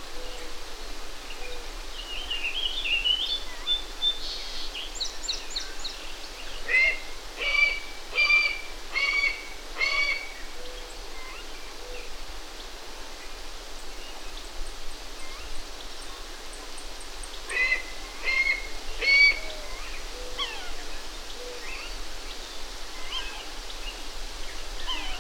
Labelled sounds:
Red-tailed Hawk (Buteo jamaicensis)
- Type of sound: call